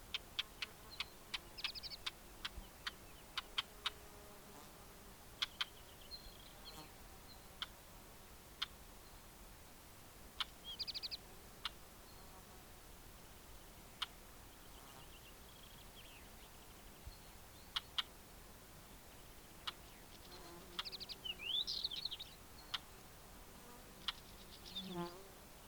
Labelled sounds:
Northern Wheatear (Oenanthe oenanthe)
- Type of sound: call